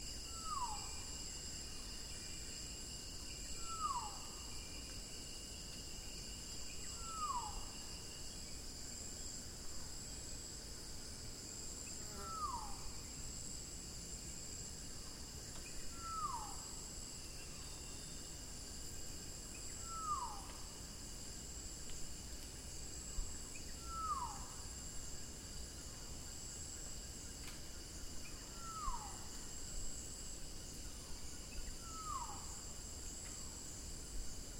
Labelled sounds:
Western Oriole (Oriolus brachyrynchus)
- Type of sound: song
- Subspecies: brachyrynchus
- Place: Parc National du Banco, Ivory Coast
- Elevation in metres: 30
- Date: 2014-11-07 11:30
- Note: Another bird singing back in the distance can be heard. This little chorus lasted for more than two minutes